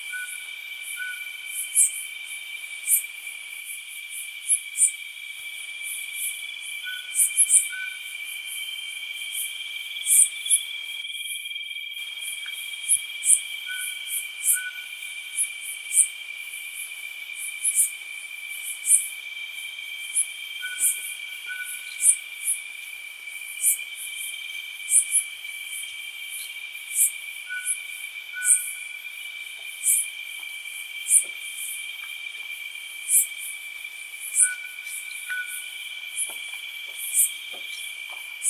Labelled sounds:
Mountain Scops Owl (Otus spilocephalus)
- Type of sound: song
- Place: Chong Yen, Mae Wong NP, Thailand
- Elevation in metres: 1300
- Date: 2020-12-02 01:00